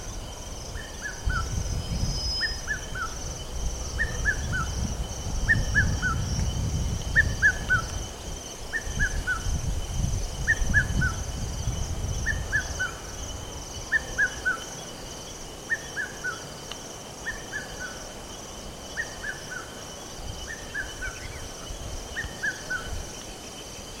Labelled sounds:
Red-chested Cuckoo (Cuculus solitarius)
- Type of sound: song
- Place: Xanadu Farm, Lusaka, Zambia
- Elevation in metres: 1300
- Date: 2012-12-23 18:30
- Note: In regrowth of Miombo woodland